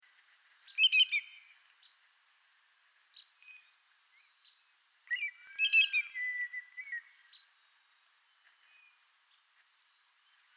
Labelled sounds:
Greater Yellowlegs (Tringa melanoleuca)
- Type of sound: call
- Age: adult
- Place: Lomas de Arena, Santa Cruz, Bolivia
- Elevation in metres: 400
- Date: 2021-11-26 09:59
- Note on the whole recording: calling, alarmed at my presence, taking of at the end; migrant/wintering bird